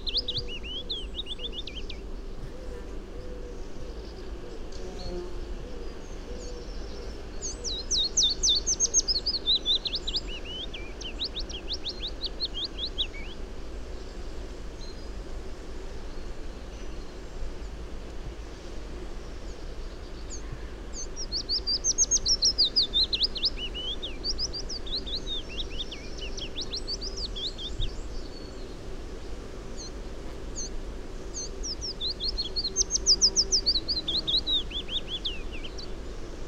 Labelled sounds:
Willow Warbler (Phylloscopus trochilus)